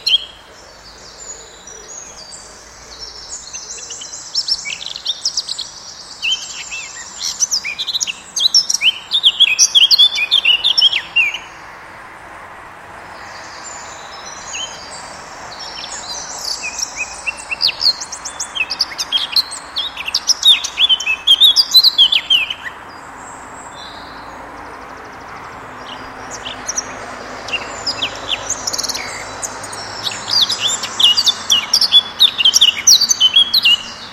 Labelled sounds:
Eurasian Blackcap (Sylvia atricapilla)
- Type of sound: song